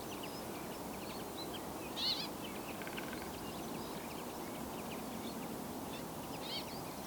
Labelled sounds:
Brambling (Fringilla montifringilla)
- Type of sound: flight call
- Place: Leusden, Leusden, Utrecht, Netherlands
- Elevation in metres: 10
- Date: 2020-03-27 07:45
- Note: telpost Hazewater